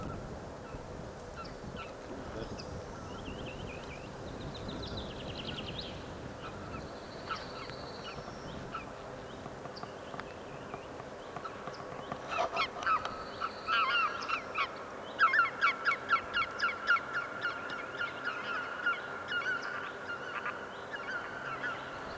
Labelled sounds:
Lesser White-fronted Goose (Anser erythropus)
- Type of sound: flight call
- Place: Siikajoki (near Karinkanta), Raahe sub-region, Northern Ostrobothnia, Finland
- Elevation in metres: 10
- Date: 2022-05-08 19:00